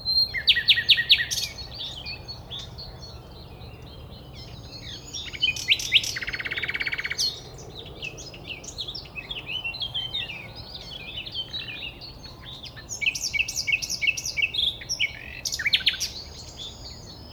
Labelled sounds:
Common Nightingale (Luscinia megarhynchos)
- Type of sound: song